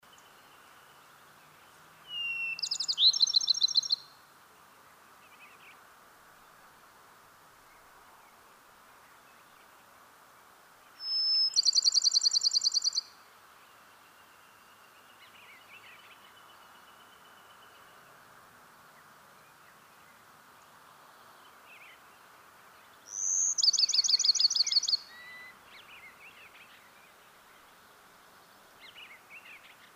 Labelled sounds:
Bachman's Sparrow (Peucaea aestivalis)
- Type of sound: song
- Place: White Oak (near Newport), Carteret County, North Carolina, United States
- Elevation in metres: 10
- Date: 2021-04-05 07:56